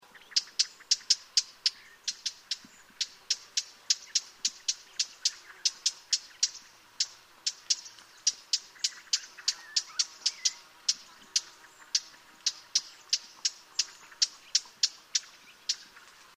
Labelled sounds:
Eurasian Blackcap (Sylvia atricapilla)
- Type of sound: call
- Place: Farena, La Conca de Barberà, Catalunya, Spain
- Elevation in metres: 700
- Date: 2015-12-30 12:15